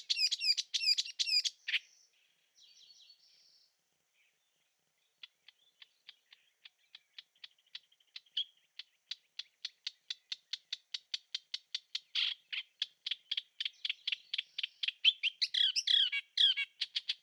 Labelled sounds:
Thick-billed Warbler (Arundinax aedon)
- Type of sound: song